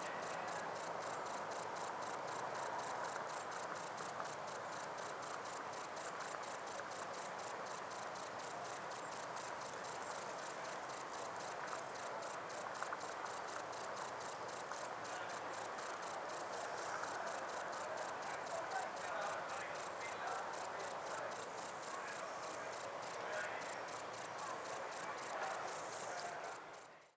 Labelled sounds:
Grey Bush-Cricket (Platycleis albopunctata)
- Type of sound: calling song